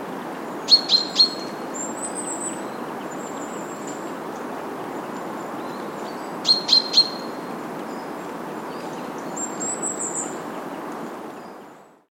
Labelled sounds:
Common Chaffinch (Fringilla coelebs)